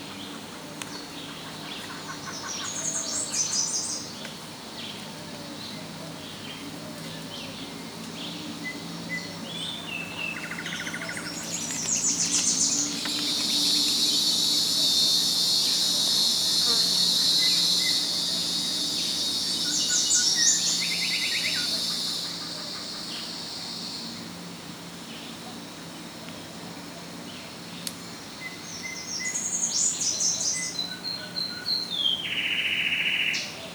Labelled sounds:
Chestnut-capped Warbler (Basileuterus delattrii)
- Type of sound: song
- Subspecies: delattrii
- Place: Parque Deininger, La Libertad, El Salvador
- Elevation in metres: 50
- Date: 2018-05-09 08:10
- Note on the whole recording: high-pass filtered